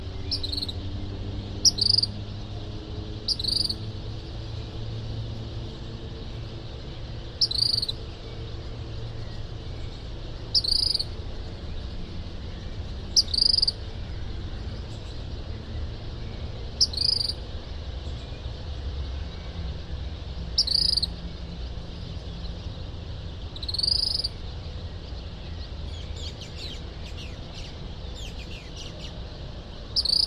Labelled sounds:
Tropical Kingbird (Tyrannus melancholicus)
- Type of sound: song
- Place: Centro administrativo colonia diezmo, Colima, Colima, Colima, Mexico
- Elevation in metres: 600
- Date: 2016-05-19 06:30